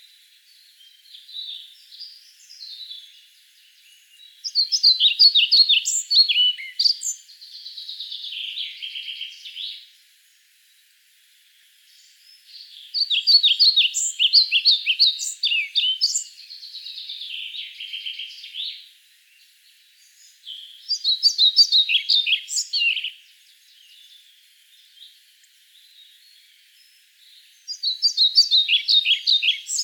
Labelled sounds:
European Pied Flycatcher (Ficedula hypoleuca)
- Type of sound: song